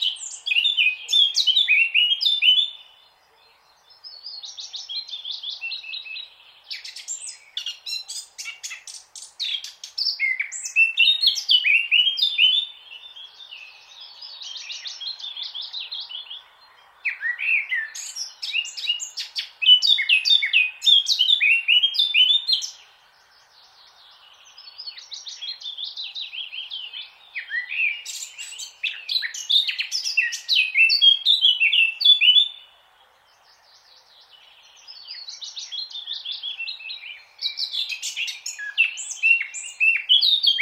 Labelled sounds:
Eurasian Blackcap (Sylvia atricapilla)
- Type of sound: song